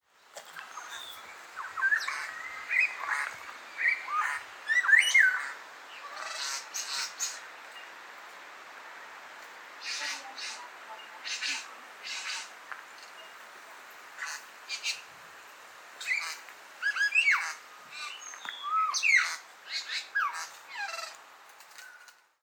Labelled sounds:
Satin Bowerbird (Ptilonorhynchus violaceus)
- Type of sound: song
- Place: O'Reilly, Scenic Rim Regional, Queensland, Australia
- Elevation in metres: 600
- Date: 2023-08-19 07:30